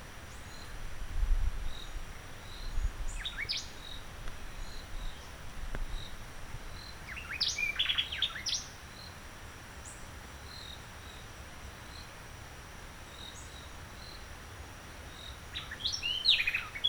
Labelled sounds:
Bay Wren (Cantorchilus nigricapillus)